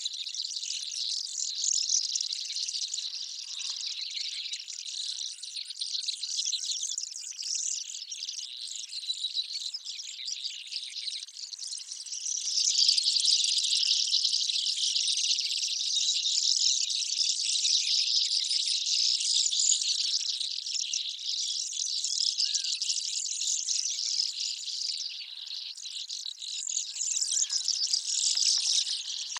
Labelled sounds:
Brewer's Sparrow (Spizella breweri)